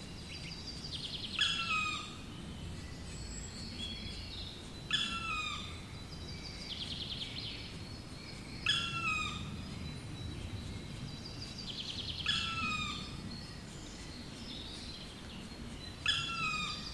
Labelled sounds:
Black Woodpecker (Dryocopus martius)